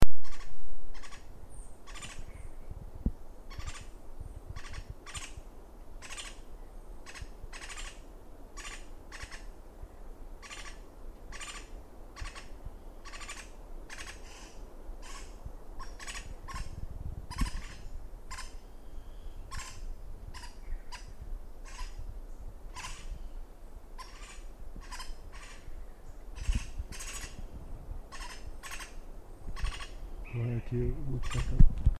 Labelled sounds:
Guayaquil Woodpecker (Campephilus gayaquilensis)
- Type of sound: song
- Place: Mindo, Pichincha, Ecuador
- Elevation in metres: 1500
- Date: 2006-09-18 7:00